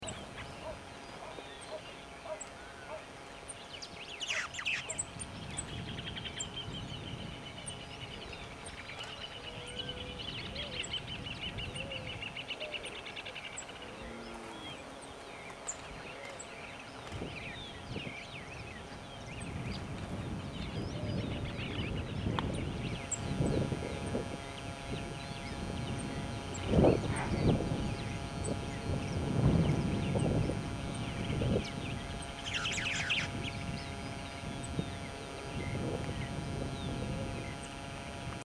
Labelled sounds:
Yellow Cardinal (Gubernatrix cristata)
- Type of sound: call
- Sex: female, male
- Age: adult
- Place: Barra do Quaraí, Rio Grande do Sul, Brazil
- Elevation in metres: 50
- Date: 2019-11-25 07:00